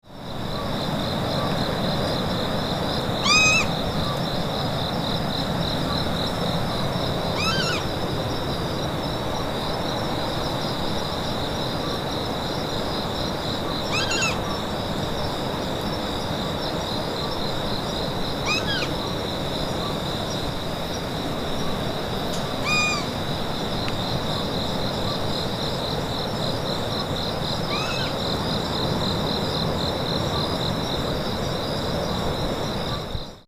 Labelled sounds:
Japanese Scops Owl (Otus semitorques)
- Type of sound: call
- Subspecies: pryeri
- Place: Kunigami, Kunigami-gun, Okinawa, Japan
- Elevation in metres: 10
- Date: 2019-05-23 23:30
- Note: chitter call